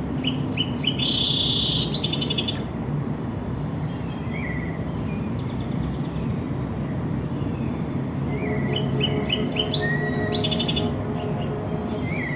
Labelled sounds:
Song Sparrow (Melospiza melodia)
- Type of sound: song